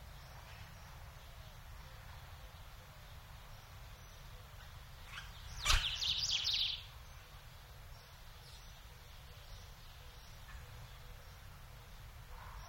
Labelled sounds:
House Bunting (Emberiza sahari)
- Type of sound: song